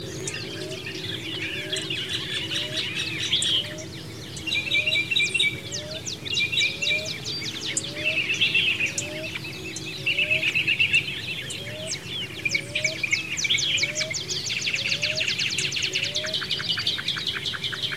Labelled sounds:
Common Ground Dove (Columbina passerina)
- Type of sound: song
- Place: Laguna Atascosa, TX, United States
- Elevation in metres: 0
- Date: 2000-06-11 08:00
- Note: ID certainty 100%. (Archiv. tape 105 side B track 26 seq. A)